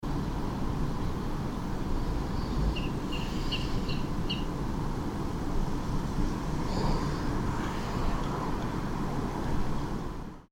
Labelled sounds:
Water Rail (Rallus aquaticus)
- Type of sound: nocturnal flight call
- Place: Pihlajamäki, Helsinki, Uusimaa, Finland
- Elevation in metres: 40
- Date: 2021-07-06 01:27